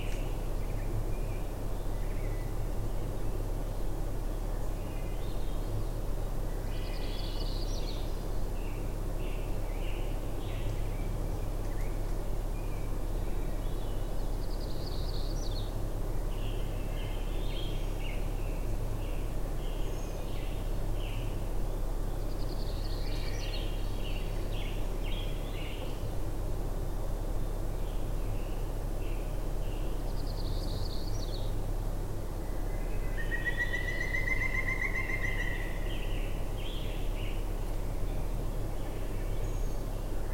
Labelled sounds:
Swainson's Thrush (Catharus ustulatus)
- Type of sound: song